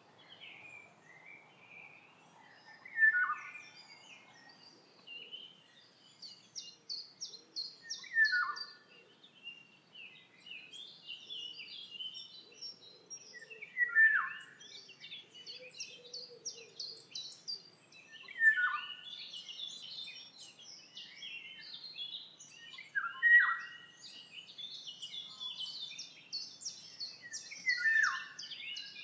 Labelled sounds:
Eurasian Golden Oriole (Oriolus oriolus)
- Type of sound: song